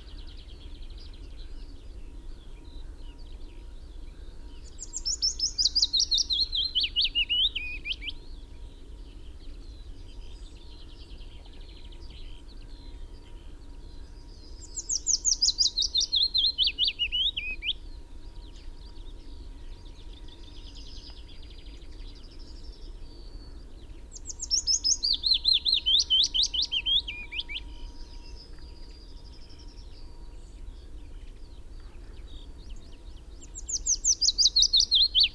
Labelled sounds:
Willow Warbler (Phylloscopus trochilus)
- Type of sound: song